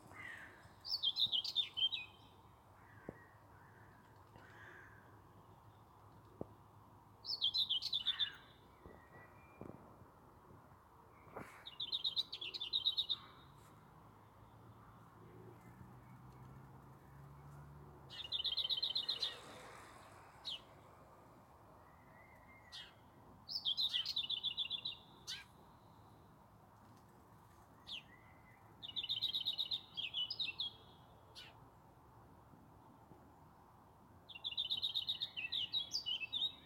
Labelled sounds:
Common Whitethroat (Curruca communis)
- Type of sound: song